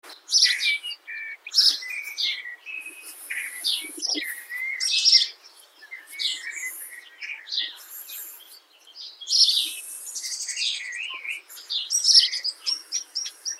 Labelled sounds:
House Sparrow (Passer domesticus)
- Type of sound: call, song
- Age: adult, juvenile, uncertain
- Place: Bobingen / Schwettinger -in Bayern, Germany
- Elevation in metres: 516
- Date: 2018-05-11